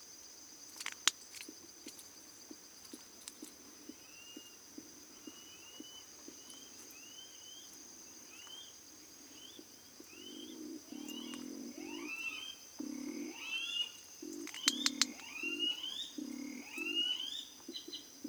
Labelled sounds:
Wren-like Rushbird (Phleocryptes melanops)
- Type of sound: song